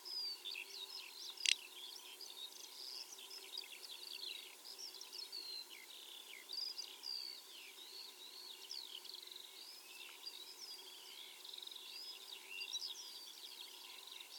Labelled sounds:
Little Bustard (Tetrax tetrax)
- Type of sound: song